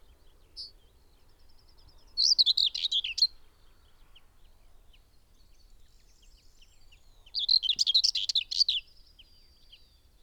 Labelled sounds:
Common Whitethroat (Curruca communis)
- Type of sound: song